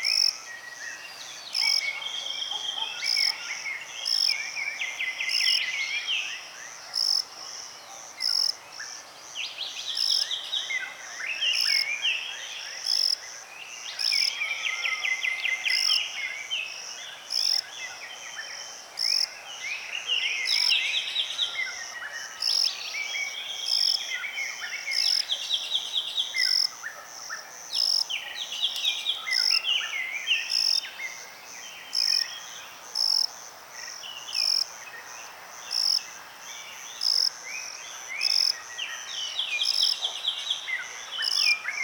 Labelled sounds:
Rüppell's Robin-Chat (Cossypha semirufa)
- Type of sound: song
- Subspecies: intercedens
- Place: Near Kabete Springs, Lower Kabete, Nairobi County, Kenya
- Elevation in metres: 1800
- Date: 2022-01-23 18:52
- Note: Birds singing in wooded garden near remnant forest. The usual evening chorus involving several robin-chats. Amplified and high pass filter applied using Audacity